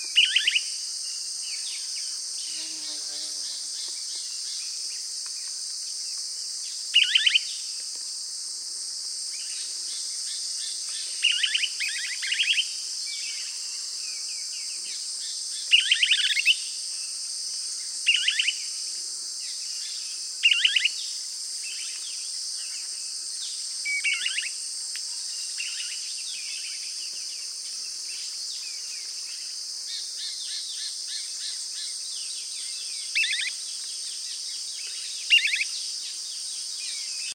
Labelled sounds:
Yellow-throated Flycatcher (Conopias parvus)
- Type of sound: song